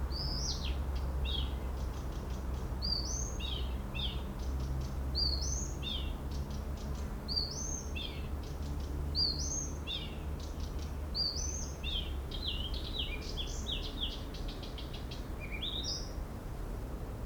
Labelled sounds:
Blyth's Reed Warbler (Acrocephalus dumetorum)
- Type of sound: song